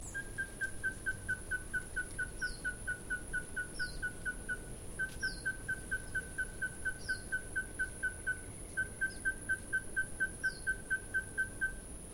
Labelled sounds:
Yellow-throated Tinkerbird (Pogoniulus subsulphureus)
- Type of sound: song
- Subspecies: chrysopygus
- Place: Grand-Bassam, Sud-Comoé, Ivory Coast
- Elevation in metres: 0
- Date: 2015-05-31 11:00